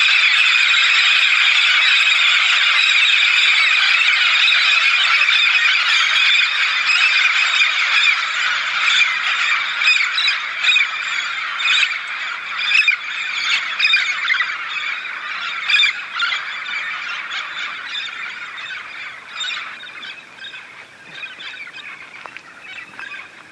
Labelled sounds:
Red-spectacled Amazon (Amazona pretrei)
- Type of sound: flight call